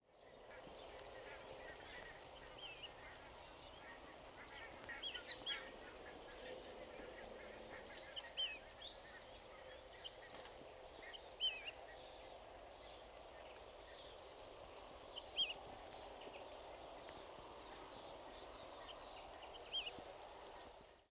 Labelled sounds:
Woodlark (Lullula arborea)
- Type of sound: call
- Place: Mörbylånga Municipality, Kalmar län, Sweden
- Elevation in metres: 0
- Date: 2021-09-26 09:00